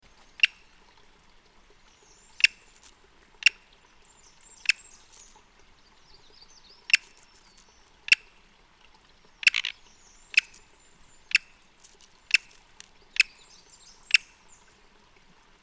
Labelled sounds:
Black-backed Woodpecker (Picoides arcticus)
- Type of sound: call
- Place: Moose Brook, Coos Co., New Hampshire, United States
- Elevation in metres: 640
- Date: 2011-05-26 10:30
- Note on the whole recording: calls from a male bird in response to playback